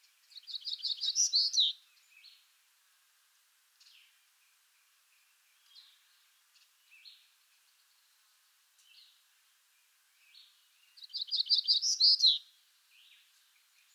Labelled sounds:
Black-throated Grey Warbler (Setophaga nigrescens)
- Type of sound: song